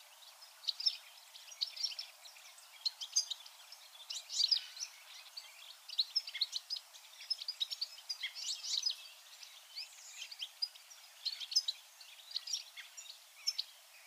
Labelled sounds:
Redwing (Turdus iliacus)